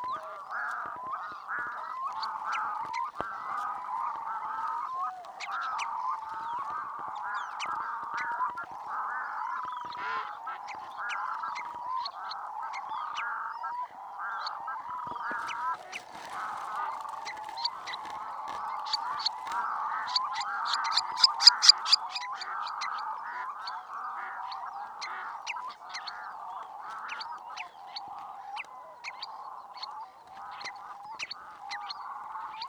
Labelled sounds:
Red-necked Phalarope (Phalaropus lobatus)
- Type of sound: alarm call